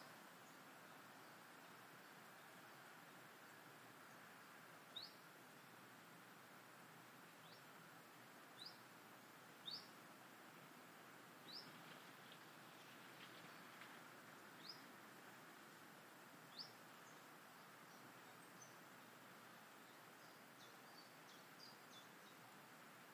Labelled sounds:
Common Chiffchaff (Phylloscopus collybita)